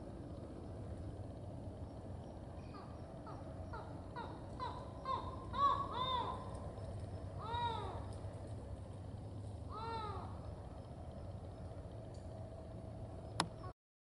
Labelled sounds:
Collared Forest Falcon (Micrastur semitorquatus)
- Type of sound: song